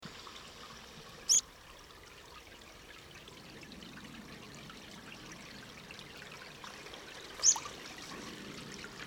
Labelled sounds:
Water Pipit (Anthus spinoletta)
- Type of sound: flight call
- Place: Deer Hill Reservoir, Huddersfield, West Yorkshire, United Kingdom
- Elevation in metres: 340
- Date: 2017-01-20 13:00